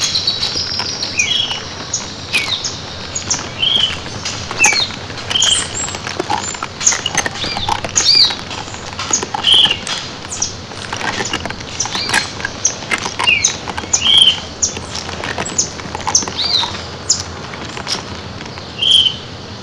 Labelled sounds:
Short-crested Flycatcher (Myiarchus ferox)
- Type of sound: song